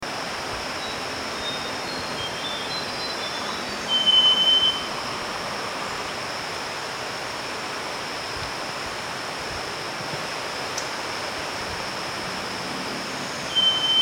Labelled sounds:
Eyebrowed Wren-Babbler (Napothera epilepidota)
- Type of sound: call
- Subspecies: epilepidota
- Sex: male
- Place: Java, Cibodas NP, between the waterfall and Botanic Gardens, Indonesia
- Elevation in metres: 1300
- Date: 2012-11-06 10:37
- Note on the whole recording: Same pair as on XC161689, in response to playback